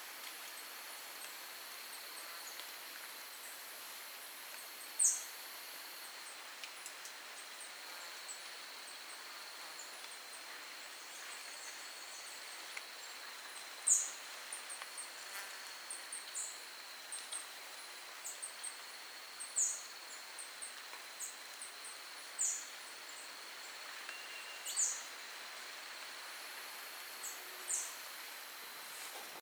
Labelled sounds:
Rusty-winged Barbtail (Premnornis guttuliger)
- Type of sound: call